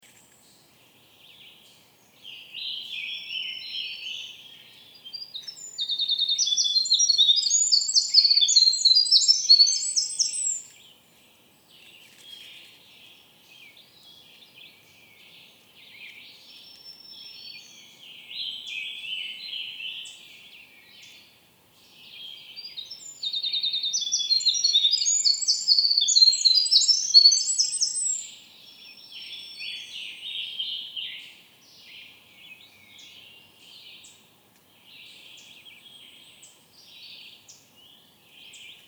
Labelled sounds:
Winter Wren (Troglodytes hiemalis)
- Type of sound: song
- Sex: male
- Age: adult
- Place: Skinner State Park (near Hadley), Hampshire County, Massachusetts, United States
- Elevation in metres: 280
- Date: 2020-06-02 08:00